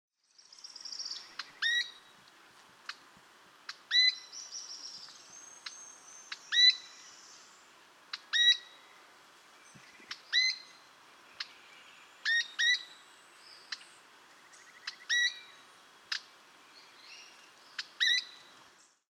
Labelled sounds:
Azara's Spinetail (Synallaxis azarae)